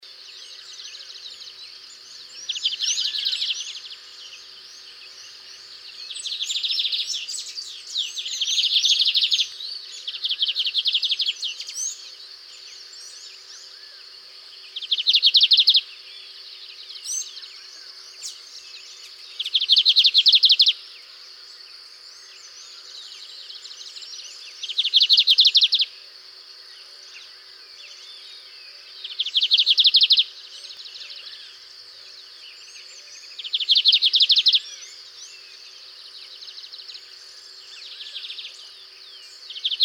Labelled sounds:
Lined Seedeater (Sporophila lineola)
- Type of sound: song
- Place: Cunha. Sítio Paraitinga, Brazil
- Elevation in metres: 850
- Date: 2006-01-01 11:10
- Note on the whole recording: farmland